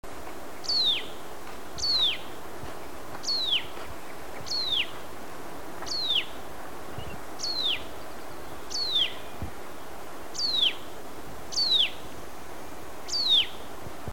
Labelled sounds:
Hutton's Vireo (Vireo huttoni)
- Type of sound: call?
- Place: Cueva Grande, Barranca Huapoca, Chihuahua, Mexico
- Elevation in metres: 1400
- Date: 2006-07-16